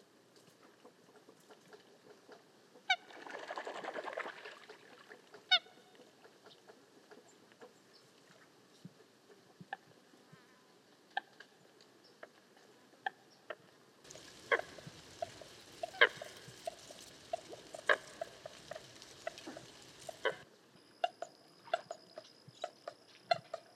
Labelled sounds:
American Coot (Fulica americana)